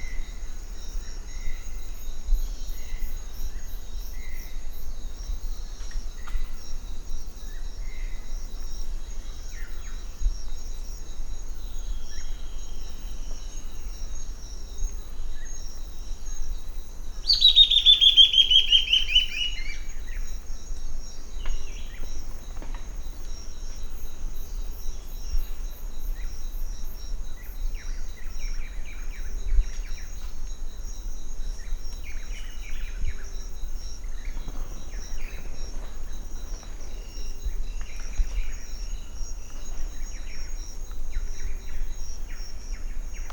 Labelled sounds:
Lesser Woodcreeper (Xiphorhynchus fuscus)
- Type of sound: song